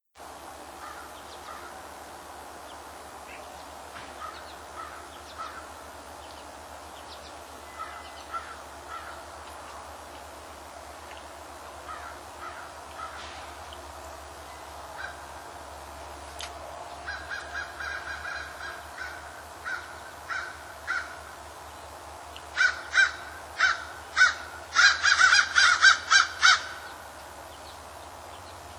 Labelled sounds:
American Crow (Corvus brachyrhynchos)
- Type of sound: call, flight call
- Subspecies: brachyrhynchos
- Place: My old yard, Ossining, New York, United States
- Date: 2011-09-19 09:20
- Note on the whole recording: Two birds. Calls start from very far away. Then two birds come flying in and the calls get louder and much closer to the microphone. Then they both fly off again giving calls